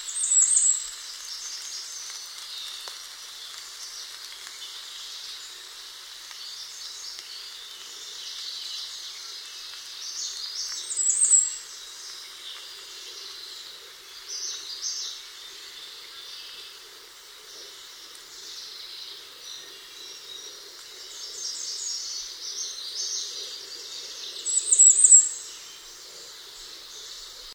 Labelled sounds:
Bay-breasted Warbler (Setophaga castanea)
- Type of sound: song